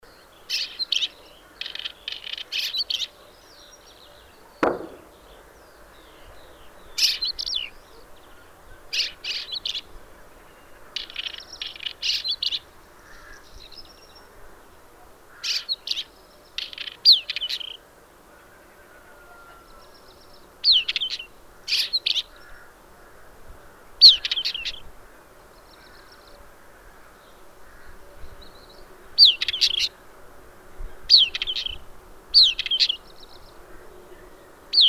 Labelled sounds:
Northern Wheatear (Oenanthe oenanthe)
- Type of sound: song
- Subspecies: oenanthe
- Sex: male
- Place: Ozorków, Polska, Poland
- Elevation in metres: 150
- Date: 2010-04-04 11:00
- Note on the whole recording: single male same as XC136651 and XC136652 singing from top of brick stack and roof. From the beginning singing in complex composition of steady motives present also in recording before. In 0:20.566 starting to clarify/composing new one, and practiced for the while after